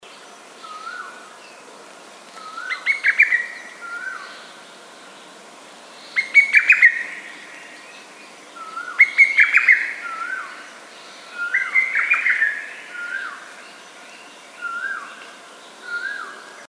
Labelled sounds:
Lesser Cuckoo (Cuculus poliocephalus)
- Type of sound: flight call
- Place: Dongzhai Nature Reserve (disused road through forest), Henan Province, China
- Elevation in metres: 280
- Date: 2014-06-17 07:07